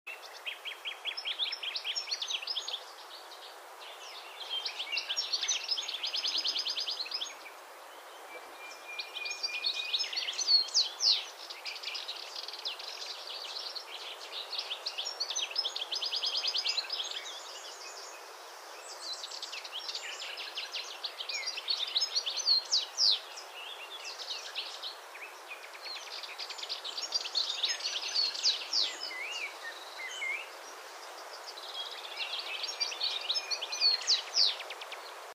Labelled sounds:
European Goldfinch (Carduelis carduelis)
- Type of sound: song
- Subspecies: parva
- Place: observatorio de la rocina, el rocío, huelva, andalucía, Spain
- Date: 2015-05-26